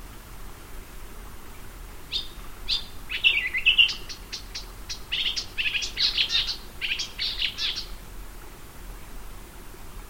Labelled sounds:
Marsh Warbler (Acrocephalus palustris)
- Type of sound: song